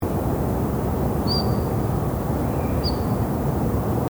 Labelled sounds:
Eurasian Coot (Fulica atra)
- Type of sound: call, flight call, nocturnal flight call
- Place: Driel, Ausemsstraat (near Driel), Overbetuwe, Gelderland, Netherlands
- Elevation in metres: 10
- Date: 2021-03-24 23:00